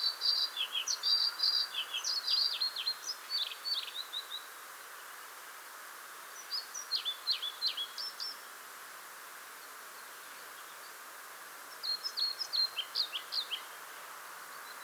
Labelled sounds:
Bluethroat (Luscinia svecica)
- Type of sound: song